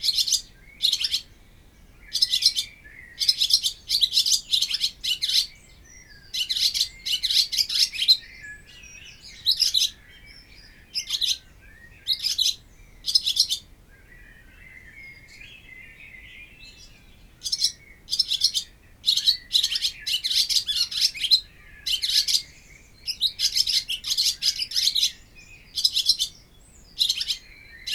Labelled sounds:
Barn Swallow (Hirundo rustica)
- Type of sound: song